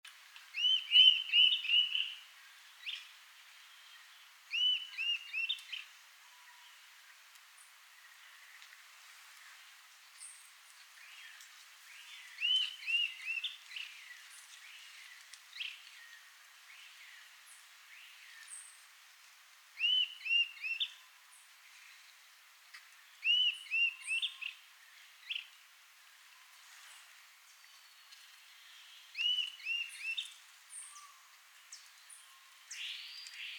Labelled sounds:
Yungas Tyrannulet (Phyllomyias weedeni)
- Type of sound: call, song
- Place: Sadiri Lodge, Bolivia
- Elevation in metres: 800
- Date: 2023-11-05 11:11